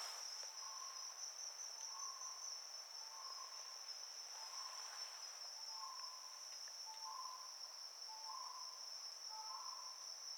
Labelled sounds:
Starred Wood Quail (Odontophorus stellatus)
- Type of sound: song